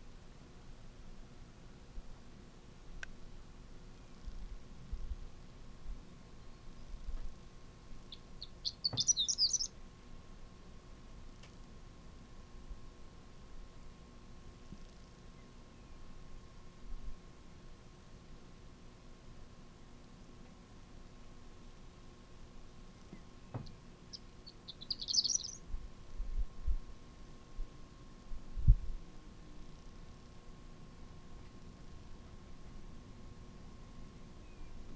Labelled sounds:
Horned Lark (Eremophila alpestris)
- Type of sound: song